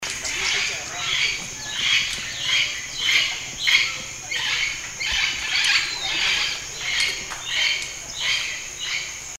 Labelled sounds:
Northern Mealy Amazon (Amazona guatemalae)
- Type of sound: call
- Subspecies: guatemalae
- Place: Tikal National Park, Peten, Guatemala
- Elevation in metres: 240
- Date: 2013-03-11 08:00
- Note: Several pairs of birds flying around the palms outside the lodge